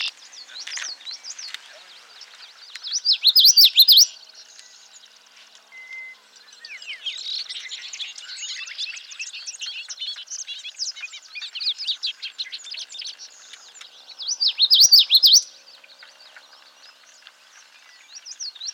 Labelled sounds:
Common Yellowthroat (Geothlypis trichas)
- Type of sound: song
- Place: La Côte-de-Beaupré (near Saint-Joachim), Capitale-Nationale, Québec, Canada
- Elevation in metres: 10
- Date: 2023-06-12 09:30